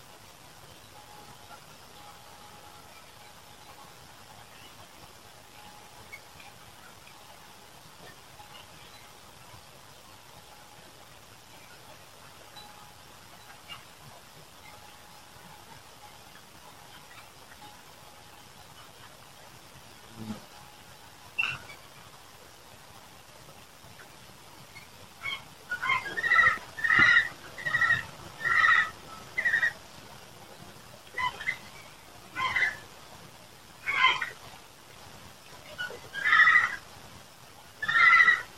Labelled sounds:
Eurasian Jay (Garrulus glandarius)